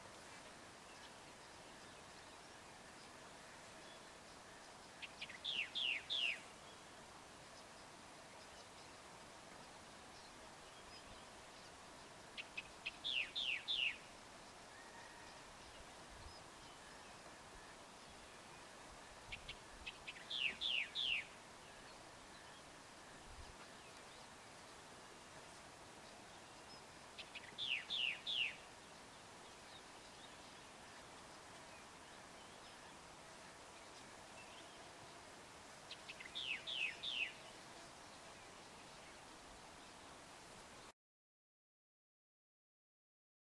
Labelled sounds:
African Yellow Warbler (Iduna natalensis)
- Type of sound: call